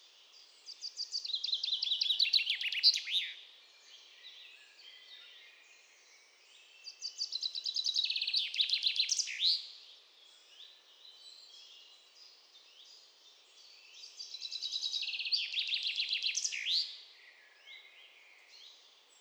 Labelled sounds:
Common Chaffinch (Fringilla coelebs)
- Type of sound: song
- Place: Arrondissement de Bernay (near Foulbec), Eure, Normandie, France
- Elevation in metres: 0
- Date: 2022-05-16 16:11